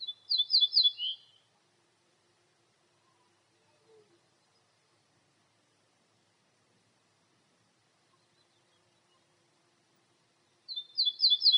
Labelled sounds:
Ortolan Bunting (Emberiza hortulana)
- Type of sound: song